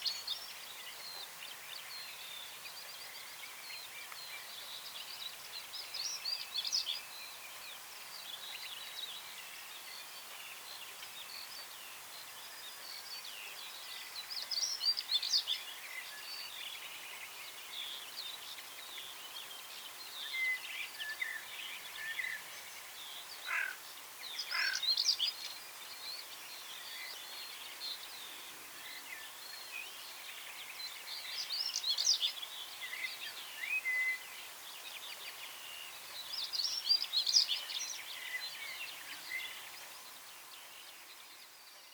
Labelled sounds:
European Stonechat (Saxicola rubicola)
- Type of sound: song